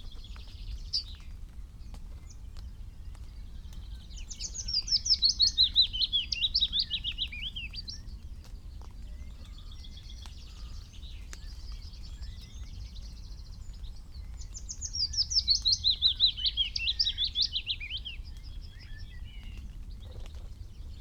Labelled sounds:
Willow Warbler (Phylloscopus trochilus)
- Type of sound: song